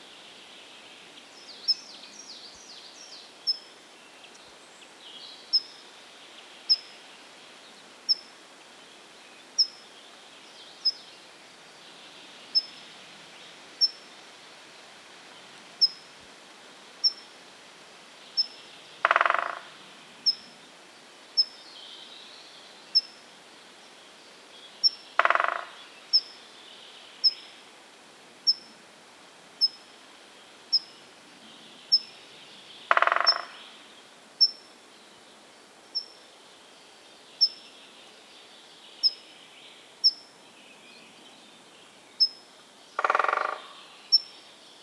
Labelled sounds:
Great Spotted Woodpecker (Dendrocopos major)
- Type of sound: drumming